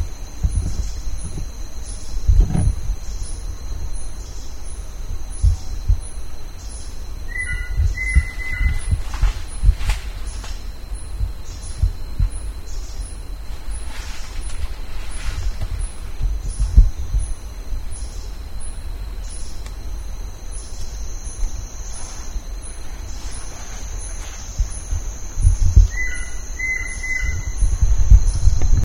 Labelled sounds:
White-bellied Antpitta (Grallaria hypoleuca)
- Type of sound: song